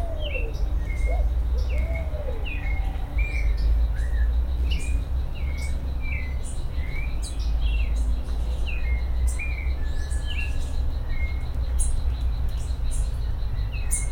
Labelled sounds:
Pale-vented Pigeon (Patagioenas cayennensis)
- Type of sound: song